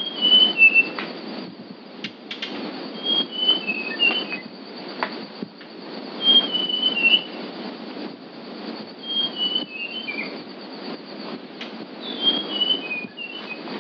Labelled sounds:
Sulawesi Blue Flycatcher (Cyornis omissus)